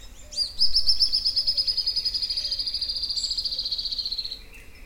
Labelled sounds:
Grey Elaenia (Myiopagis caniceps)
- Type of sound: song
- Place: Botucatu, São Paulo, Brazil
- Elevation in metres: 850
- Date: 2018-08-16 10:00